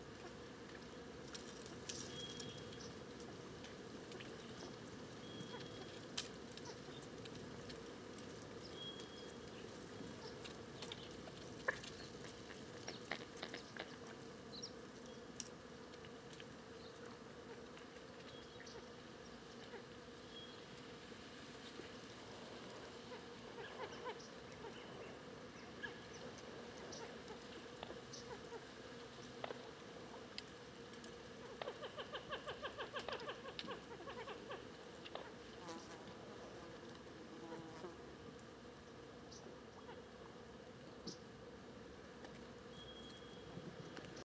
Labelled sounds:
Pied-billed Grebe (Podilymbus podiceps)